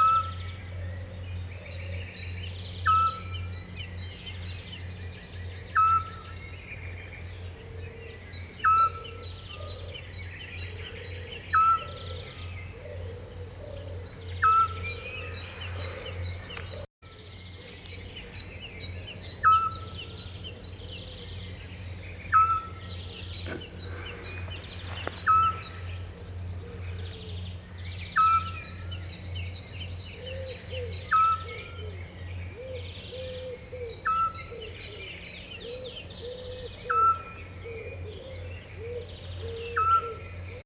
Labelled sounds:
Eurasian Scops Owl (Otus scops)
- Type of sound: song